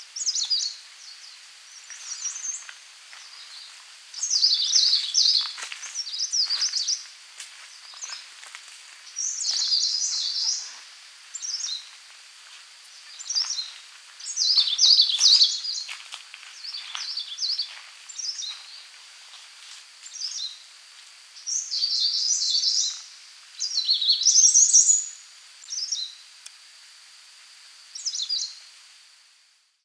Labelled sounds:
Hainan Leaf Warbler (Phylloscopus hainanus)
- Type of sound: song
- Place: Jianfengling, Hainan, China
- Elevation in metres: 1000
- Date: 2018-12-07 10:00